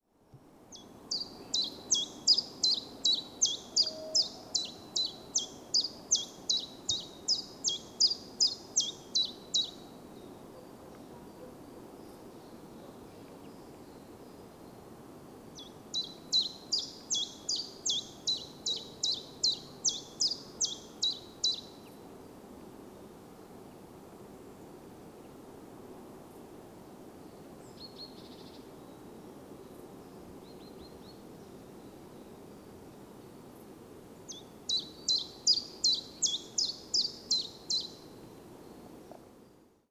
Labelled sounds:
Common Chiffchaff (Phylloscopus collybita)
- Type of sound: song
- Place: Gmina Wyry (near Wyry), Powiat mikołowski, Śląskie, Poland
- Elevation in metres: 260
- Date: 2020-09-24 08:30
- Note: Mixed forest, MKE 600, ZOOM H5